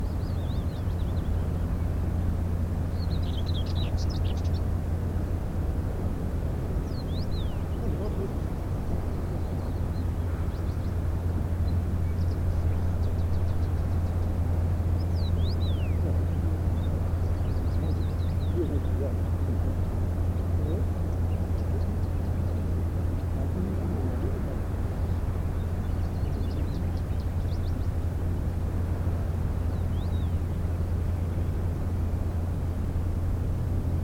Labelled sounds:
Common Rosefinch (Carpodacus erythrinus)
- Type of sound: song
- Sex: male
- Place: Telpost de Vulkaan, Westduinpark, Den Haag, Zuid-Holland, Netherlands
- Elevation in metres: 30
- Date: 2020-05-29 06:35